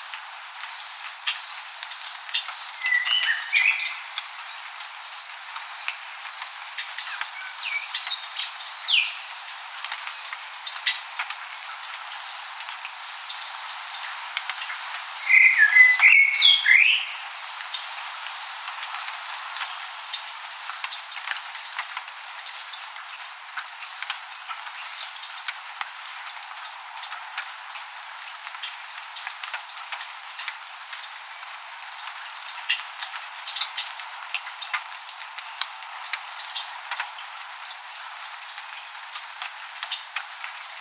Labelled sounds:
Common Blackbird (Turdus merula)
- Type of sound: song